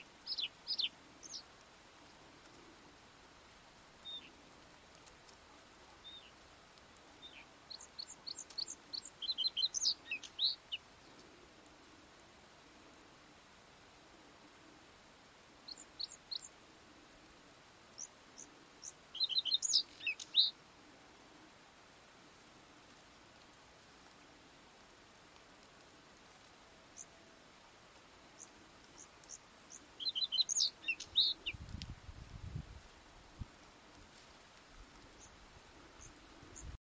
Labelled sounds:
Bluethroat (Luscinia svecica)
- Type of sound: song